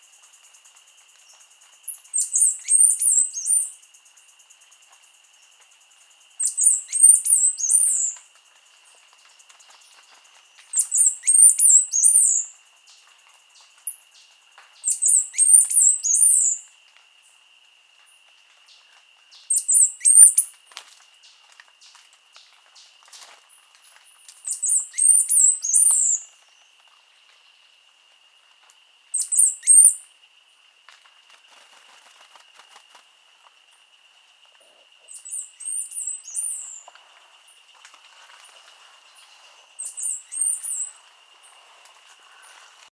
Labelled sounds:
Chestnut-capped Brushfinch (Arremon brunneinucha)
- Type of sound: song